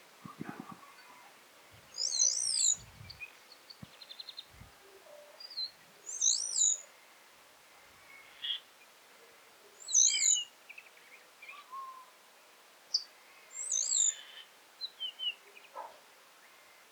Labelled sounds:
Fiscal Flycatcher (Melaenornis silens)
- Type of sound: call
- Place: Delareyville, Ngaka Modiri Molema, North West, South Africa
- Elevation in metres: 1500
- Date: 2019-05-28 09:00